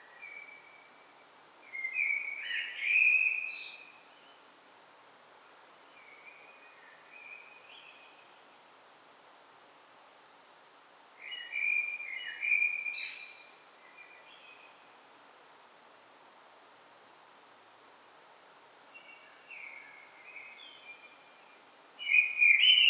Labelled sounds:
Common Blackbird (Turdus merula)
- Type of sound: song